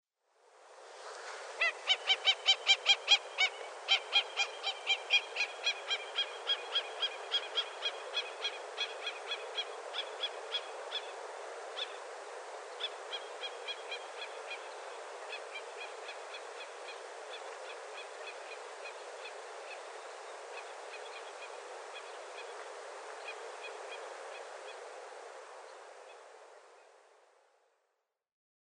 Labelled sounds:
White-backed Stilt (Himantopus melanurus)
- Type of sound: flight call
- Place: Zapallar, Petorca Province, Valparaíso, Chile
- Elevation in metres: 10
- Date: 2012-07-28 13:30